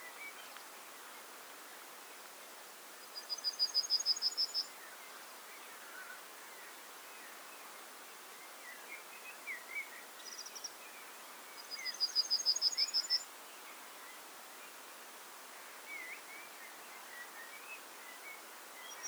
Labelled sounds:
Yellowhammer (Emberiza citrinella)
- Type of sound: song